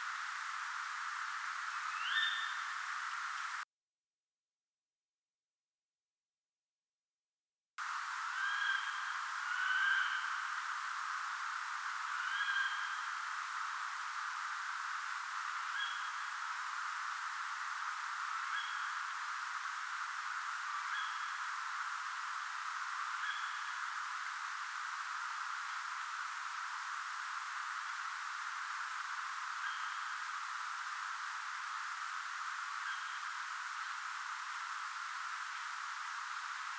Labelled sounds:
Tawny Owl (Strix aluco)
- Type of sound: call